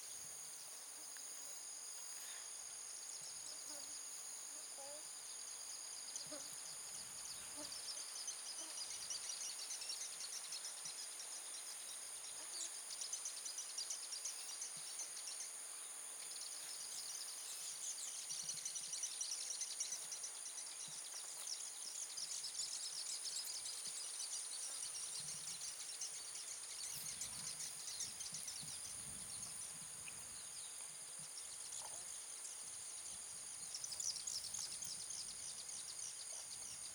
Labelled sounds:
Glossy Swiftlet (Collocalia esculenta)
- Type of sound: call